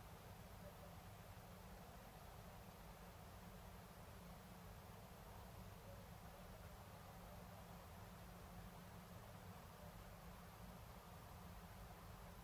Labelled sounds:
Tawny Owl (Strix aluco)
- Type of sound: song